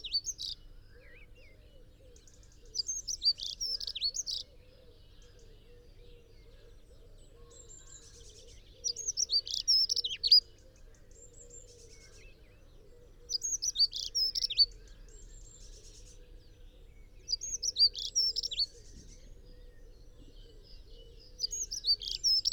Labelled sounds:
Dunnock (Prunella modularis)
- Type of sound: song